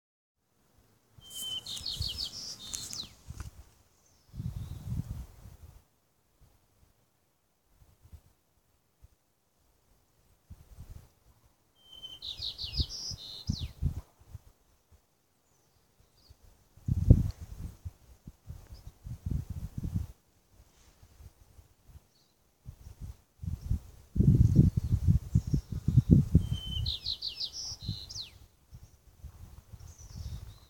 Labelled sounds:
White-crowned Sparrow (Zonotrichia leucophrys)
- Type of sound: song
- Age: adult
- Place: Cedaredge, Delta County, Colorado, United States
- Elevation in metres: 3100
- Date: 2019-07-30 09:47
- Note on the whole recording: Recording is not modified. Recorded in a campground in subalpine conifer forest in an area of many lakes